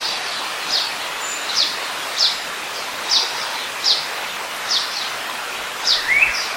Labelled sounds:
Ashy-bellied White-eye (Zosterops citrinella)
- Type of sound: call
- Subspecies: albiventris
- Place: Wetar Island, Indonesia
- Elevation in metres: 190
- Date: 2014-10-11 11:00